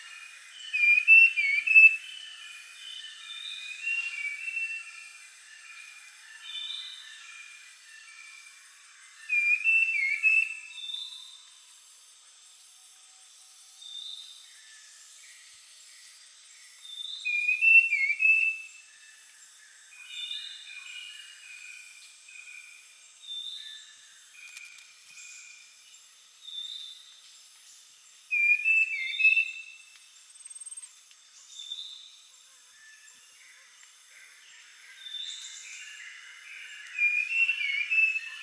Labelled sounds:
White-necked Babbler (Stachyris leucotis)
- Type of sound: song
- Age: adult
- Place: Lenggor, Mersing District (near Kahang), Johor, Malaysia
- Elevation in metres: 60
- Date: 2023-07-23 07:36